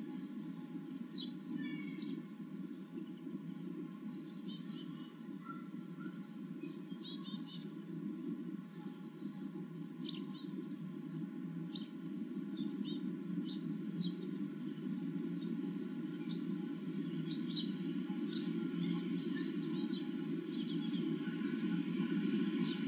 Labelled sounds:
Eurasian Blue Tit (Cyanistes caeruleus)